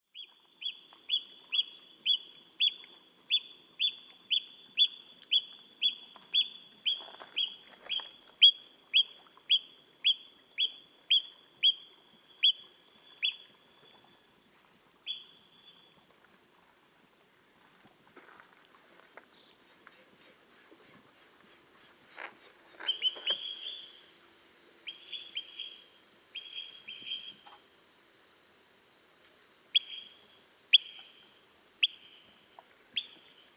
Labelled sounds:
Eurasian Oystercatcher (Haematopus ostralegus)
- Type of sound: alarm call, call
- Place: Holm, Sømna, Nordland, Norway
- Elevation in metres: 10
- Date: 2021-06-05 18:55